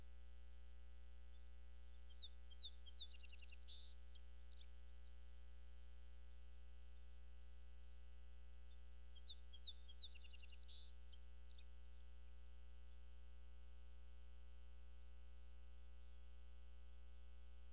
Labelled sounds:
Song Sparrow (Melospiza melodia)
- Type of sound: song
- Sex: male
- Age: adult
- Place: Peace River Park, Canada
- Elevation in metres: 420
- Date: 1986-07-09 09:30
- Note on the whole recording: As recorded. Mic in parabola